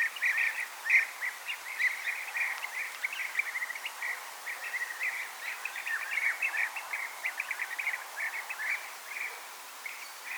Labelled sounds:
European Bee-eater (Merops apiaster)
- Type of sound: call